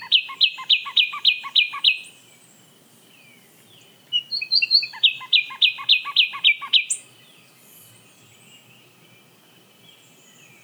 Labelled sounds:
Sepia-brown Wren (Cinnycerthia olivascens)